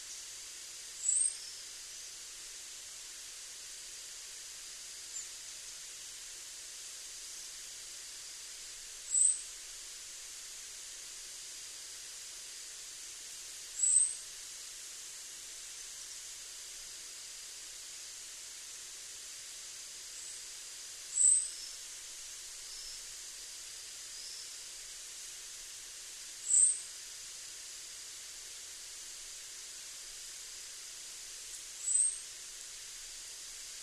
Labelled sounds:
Abyssinian Ground Thrush (Geokichla piaggiae)